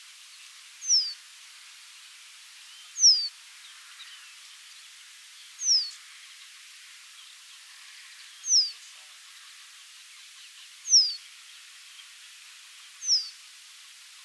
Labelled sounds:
Common Reed Bunting (Emberiza schoeniclus)
- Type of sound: call
- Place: Zoutkamperril, Lauwersmeer, Friesland, Netherlands
- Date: 2009-04-05